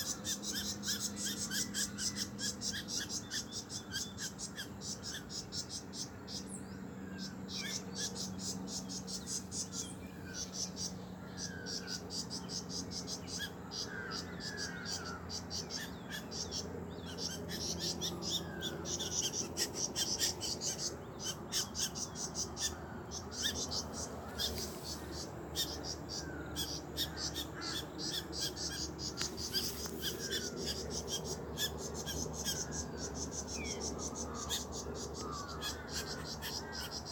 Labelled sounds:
White-browed Scrubwren (Sericornis frontalis)
- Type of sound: alarm call